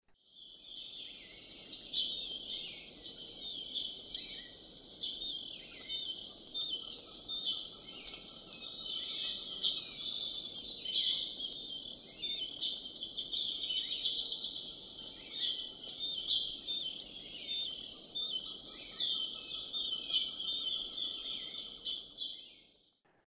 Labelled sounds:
Violet-bellied Hummingbird (Chlorestes julie)
- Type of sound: song, display song
- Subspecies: feliciana
- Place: Esmeraldas: Playa de Oro, village and vicinity, Río Santiago, Ecuador
- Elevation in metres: 60
- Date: 1997-12-04